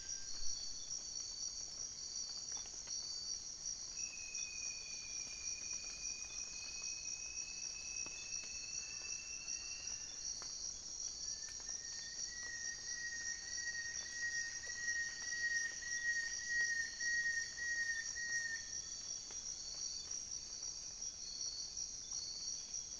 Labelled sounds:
Black-throated Antshrike (Frederickena viridis)
- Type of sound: song